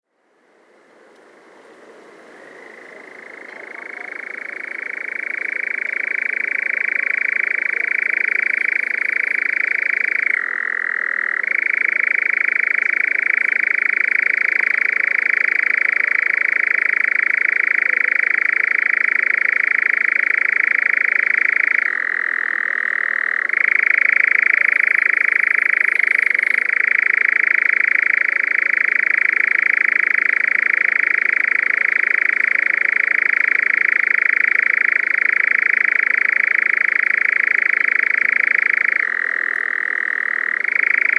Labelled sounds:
European Nightjar (Caprimulgus europaeus)
- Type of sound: song
- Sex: male
- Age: adult
- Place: Punta dos Espiños, Carreirón, Arousa, Galicia, Spain
- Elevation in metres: 0
- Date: 2023-06-24 23:00
- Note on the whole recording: Perched in a Pinus pinaster